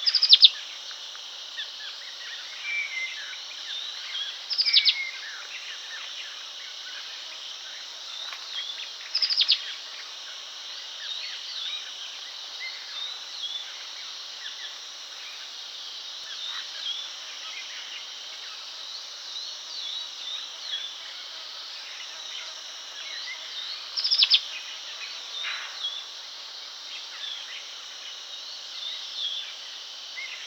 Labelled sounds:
Whiskered Yuhina (Yuhina flavicollis)
- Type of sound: song